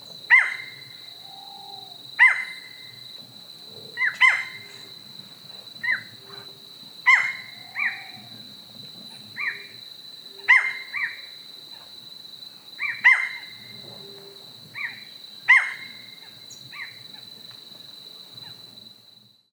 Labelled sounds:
Barred Forest Falcon (Micrastur ruficollis)
- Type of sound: call